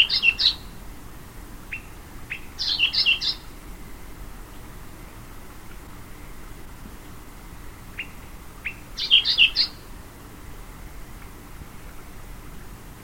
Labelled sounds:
Marsh Warbler (Acrocephalus palustris)
- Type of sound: song